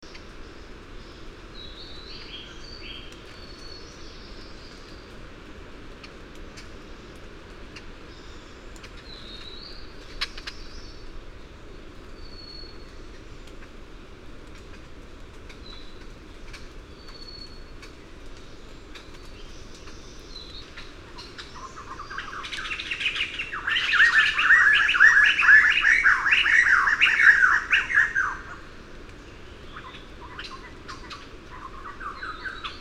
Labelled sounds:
Black-hooded Laughingthrush (Garrulax milleti)
- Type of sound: alarm call, call
- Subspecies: sweeti
- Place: Măng Cành, Kon Plông, Kon Tum, Vietnam
- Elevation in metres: 1200
- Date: 2017-02-12 09:15
- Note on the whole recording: A flock of eight. First, calm feeding sounds in the understory, then a group call break-out